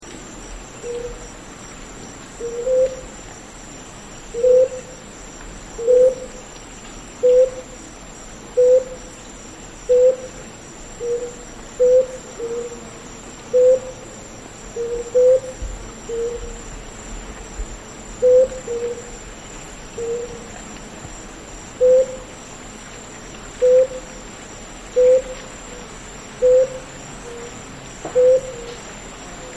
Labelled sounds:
Blue Ground Dove (Claravis pretiosa)
- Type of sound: Song
- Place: Pampa de San Lorenzo, Riberalta, Beni, Bolivia
- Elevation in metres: 140
- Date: 1995-06-13 9:45
- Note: Several birds. At forest edge